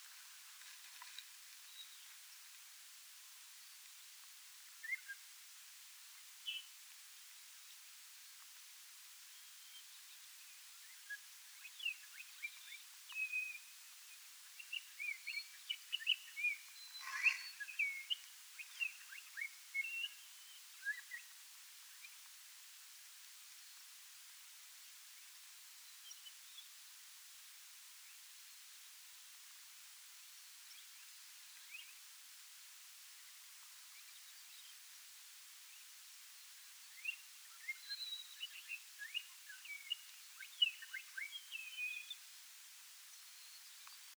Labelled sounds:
LeConte's Thrasher (Toxostoma lecontei)
- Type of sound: song
- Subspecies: lecontei
- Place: Mohawk Dunes, Yuma County, Arizona, United States
- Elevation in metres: 150
- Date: 2019-02-05 06:56